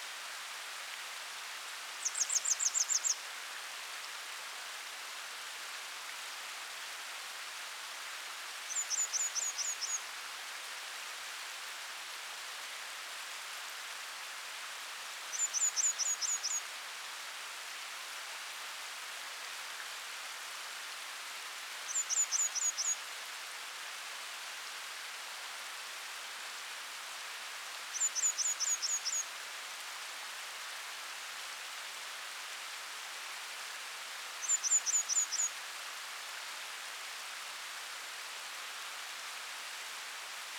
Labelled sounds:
Grey Wagtail (Motacilla cinerea)
- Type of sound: song